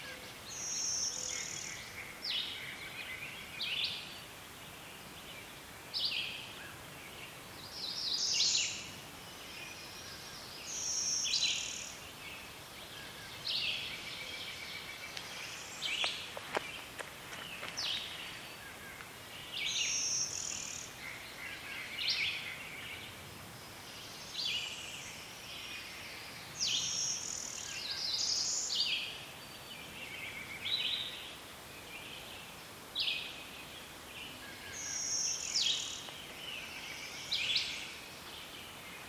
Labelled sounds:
Blue-winged Warbler (Vermivora cyanoptera)
- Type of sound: song